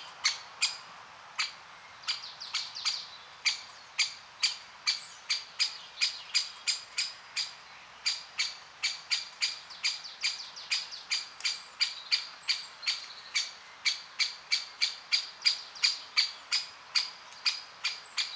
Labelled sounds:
Great Spotted Woodpecker (Dendrocopos major)
- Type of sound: call